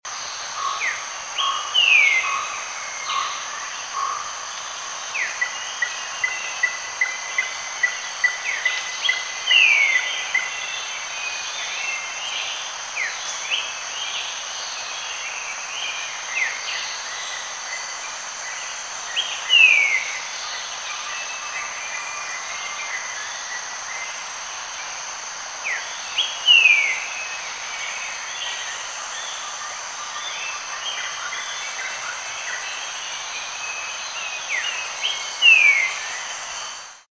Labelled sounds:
Horsfield's Babbler (Malacocincla sepiaria)
- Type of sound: song
- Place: Kuala Juram, Pahang, Malaysia
- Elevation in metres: 187
- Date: 2010-08-28 08:17